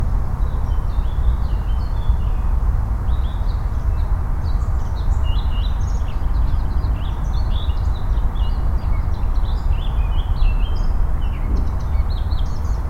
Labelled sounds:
Eurasian Blackcap (Sylvia atricapilla)
- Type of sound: subsong
- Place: Dziki Park Angielski na Gocławiu (near Warszawa), Warszawa, Mazowieckie, Poland
- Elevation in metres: 80
- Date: 2021-05-11 07:00